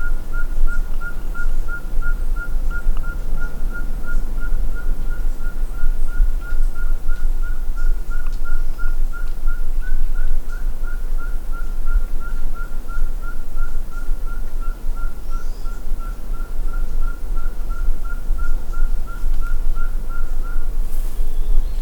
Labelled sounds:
Andean Pygmy Owl (Glaucidium jardinii)
- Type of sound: song